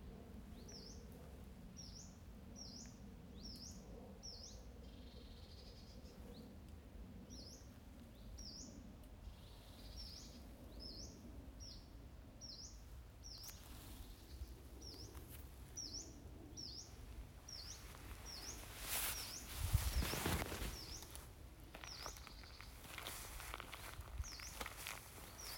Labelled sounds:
Yellow-browed Warbler (Phylloscopus inornatus)
- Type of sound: call